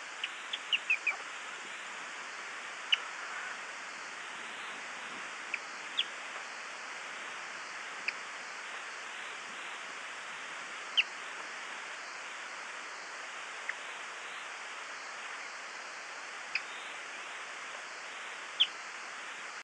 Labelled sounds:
Pearly-vented Tody-Tyrant (Hemitriccus margaritaceiventer)